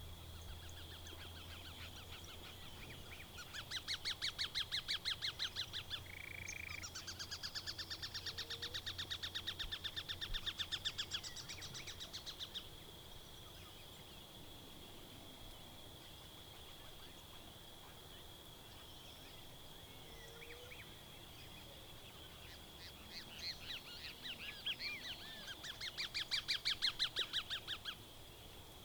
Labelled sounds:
Rufous-fronted Thornbird (Phacellodomus rufifrons)
- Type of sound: song